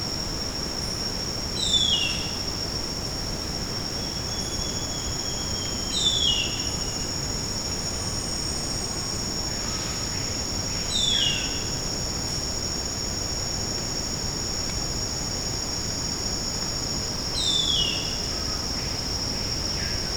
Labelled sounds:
Black-faced Hawk (Leucopternis melanops)
- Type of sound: song